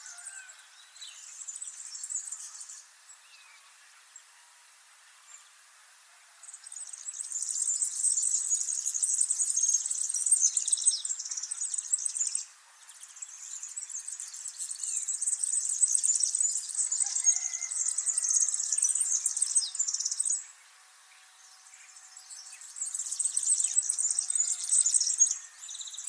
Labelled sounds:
European Serin (Serinus serinus)
- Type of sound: song